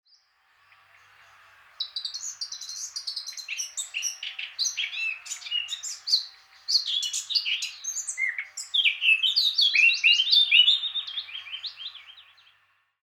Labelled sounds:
Eurasian Blackcap (Sylvia atricapilla)
- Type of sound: imitation, song
- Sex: male
- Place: Mława (near Mlawa), Mława County, Masovian Voivodeship, Poland
- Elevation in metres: 140
- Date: 2014-06-16 10:30
- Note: Mimicry Emberiza calandra. Habitat: garden in the suburbs